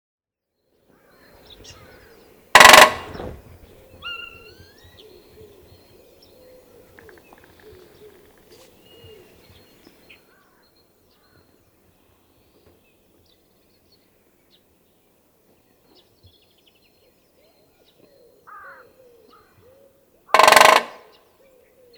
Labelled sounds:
Great Spotted Woodpecker (Dendrocopos major)
- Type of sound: drumming
- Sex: male
- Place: Helgøya, Ringsaker, Hedmark, Norway
- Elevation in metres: 280
- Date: 2017-03-26 09:40